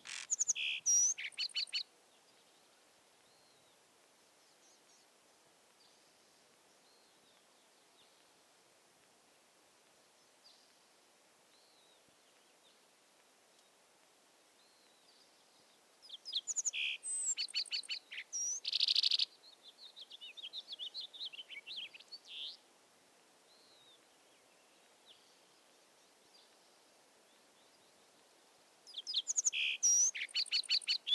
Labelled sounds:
Lark Sparrow (Chondestes grammacus)
- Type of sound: song